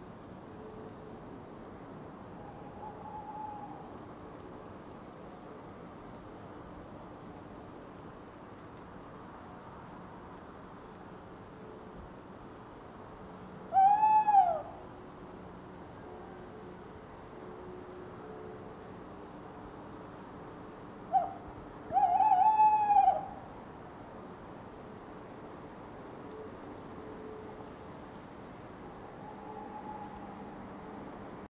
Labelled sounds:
Tawny Owl (Strix aluco)
- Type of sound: song